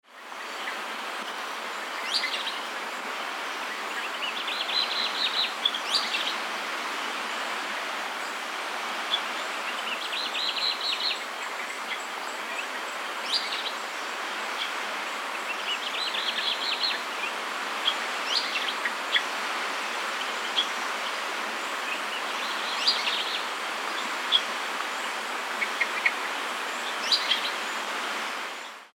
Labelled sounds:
Golden-crowned Flycatcher (Myiodynastes chrysocephalus)
- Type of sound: song
- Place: San Pedro, Manu road, Cuzco, Peru
- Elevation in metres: 1400
- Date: 2019-09-26 05:52